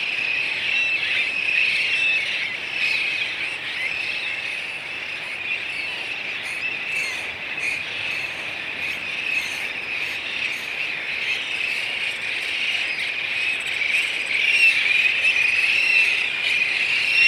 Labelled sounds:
Cassin's Auklet (Ptychoramphus aleuticus)
- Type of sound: song